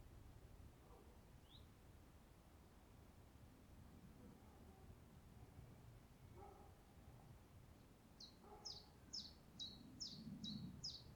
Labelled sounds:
Common Chiffchaff (Phylloscopus collybita)